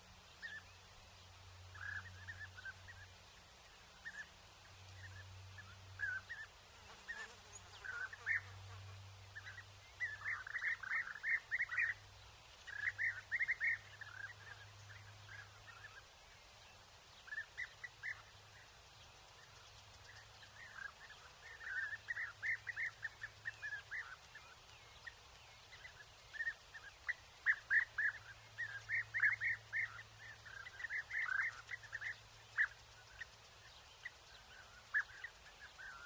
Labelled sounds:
European Bee-eater (Merops apiaster)